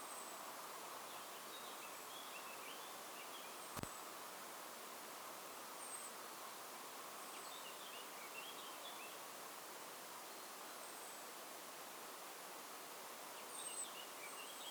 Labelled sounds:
European Robin (Erithacus rubecula)
- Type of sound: call